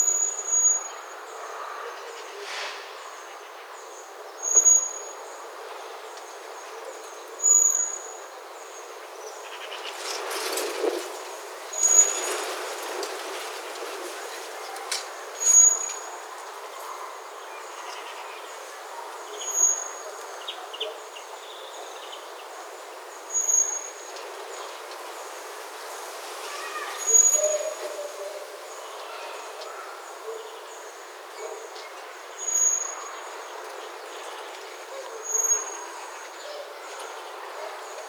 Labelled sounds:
Common Blackbird (Turdus merula)
- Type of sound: call